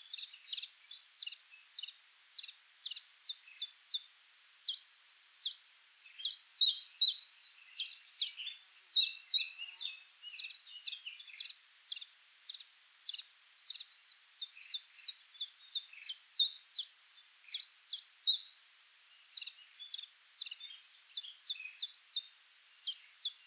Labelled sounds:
Common Chiffchaff (Phylloscopus collybita)
- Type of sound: song